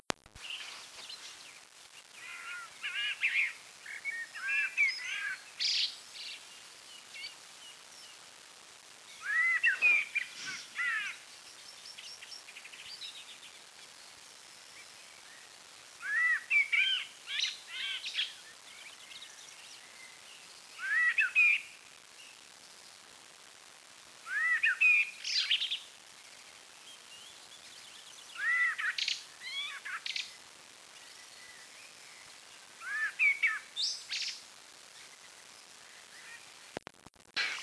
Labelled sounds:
Common Blackbird (Turdus merula)
- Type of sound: song
- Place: Terminus (near Pantymwyn), Sir y Fflint, Wales, United Kingdom
- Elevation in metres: 220
- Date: 1999-04-13 18:00